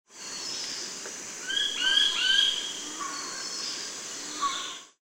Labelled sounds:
Rufous Woodpecker (Micropternus brachyurus)
- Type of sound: call
- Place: Deremakot forest reserve, Sabah, Borneo, Malaysia
- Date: 2017-02-09 09:00